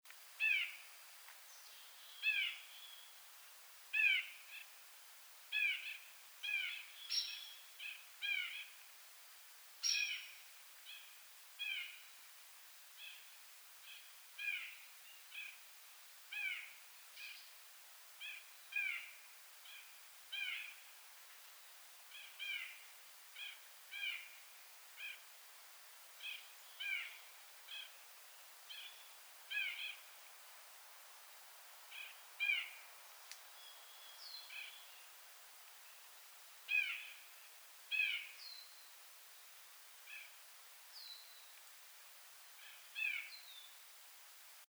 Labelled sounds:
White-breasted Nuthatch (Sitta carolinensis)
- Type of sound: call
- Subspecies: alexandrae
- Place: La Corona Arriba, Sierra San Pedro Martir, Baja California, Mexico
- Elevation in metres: 2500
- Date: 2012-08-17 06:07